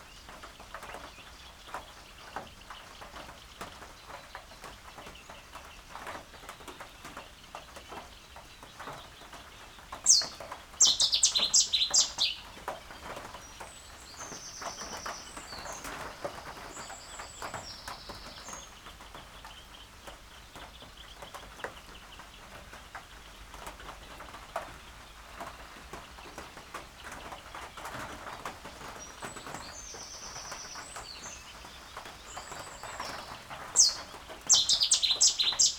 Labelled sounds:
Cetti's Warbler (Cettia cetti)
- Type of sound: song